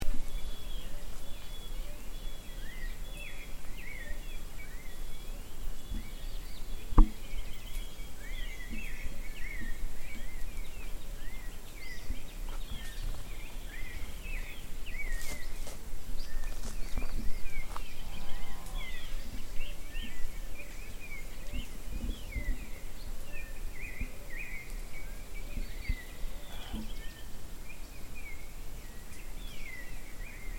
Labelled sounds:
Clay-colored Thrush (Turdus grayi)
- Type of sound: song
- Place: Santa Fé de Antioquia, Antioquia, Colombia
- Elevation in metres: 800
- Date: 2017-06-25 08:30